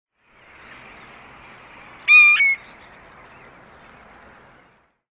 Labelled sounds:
Willet (Tringa semipalmata)
- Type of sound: call
- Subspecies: inornata
- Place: J Street Marina, Chula Vista, San Diego Co, California, United States
- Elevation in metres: 0
- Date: 2019-07-05 07:20